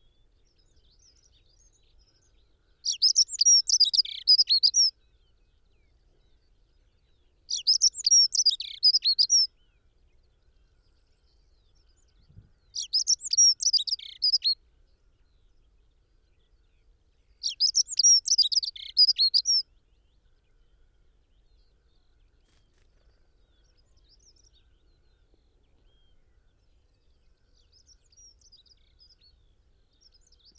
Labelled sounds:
Dunnock (Prunella modularis)
- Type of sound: song